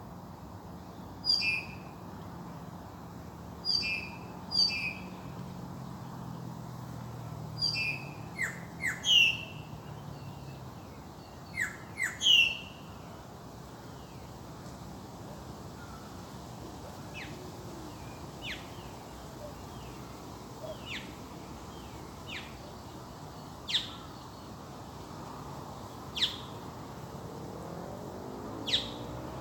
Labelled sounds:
Australasian Figbird (Sphecotheres vieilloti)
- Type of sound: song
- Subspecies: ashbyi
- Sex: male
- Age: adult
- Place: Moth Block (Casuarina Coastal Reserve Land Care Group) (near Tiwi), Darwin Municipality, Northern Territory, Australia
- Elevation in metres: 10
- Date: 2021-09-09 07:51